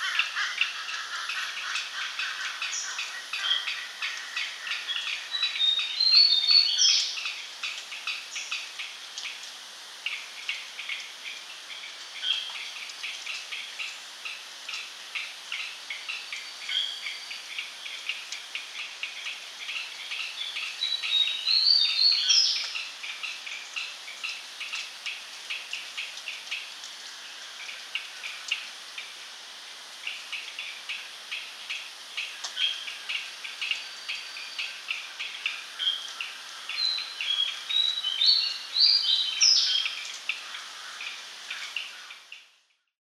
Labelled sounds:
Brown Fantail (Rhipidura drownei)
- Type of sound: song